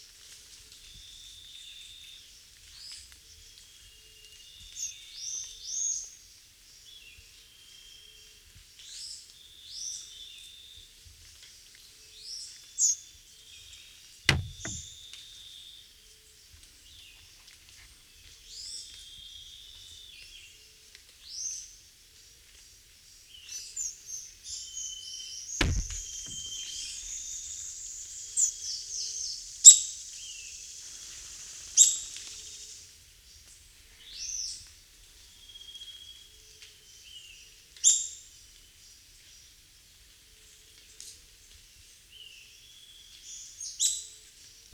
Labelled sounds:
Montane Foliage-gleaner (Anabacerthia striaticollis)
- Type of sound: call